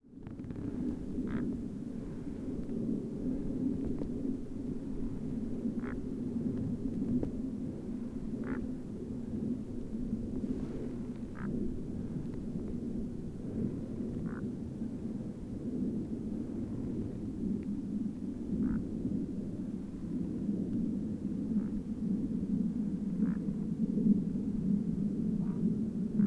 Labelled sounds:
Northern Raven (Corvus corax)
- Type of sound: flight call
- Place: A'Bhrideanach, Scotland, United Kingdom
- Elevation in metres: 120
- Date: 2022-02-13 14:30